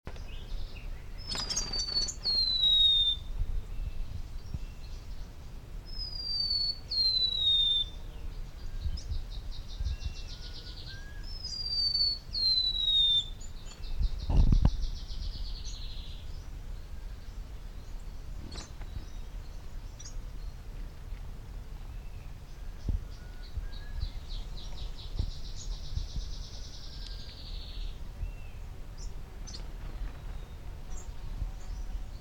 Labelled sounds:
Buff-breasted Mountain Tanager (Dubusia taeniata)
- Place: PNN Chicaque, vereda Fute, Colombia
- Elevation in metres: 2538
- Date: 2000-05-31